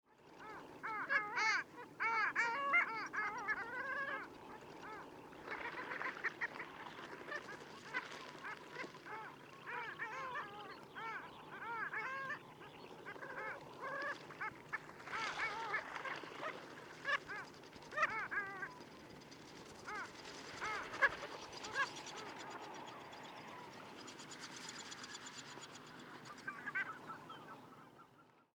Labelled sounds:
Long-tailed Duck (Clangula hyemalis)
- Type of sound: song
- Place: Barrow, North Slope Borough, Alaska, United States
- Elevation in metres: 0
- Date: 2017-06-14 22:47